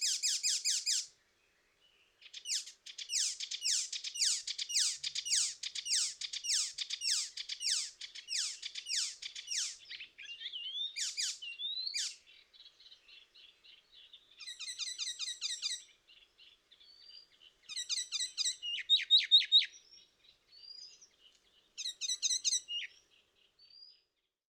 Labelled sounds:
Icterine Warbler (Hippolais icterina)
- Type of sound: song